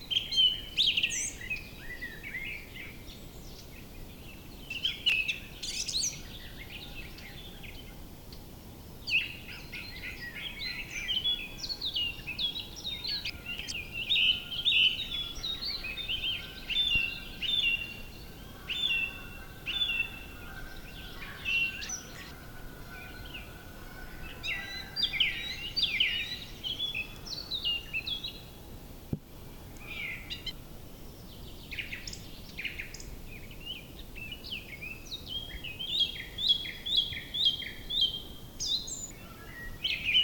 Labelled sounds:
Song Thrush (Turdus philomelos)
- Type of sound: song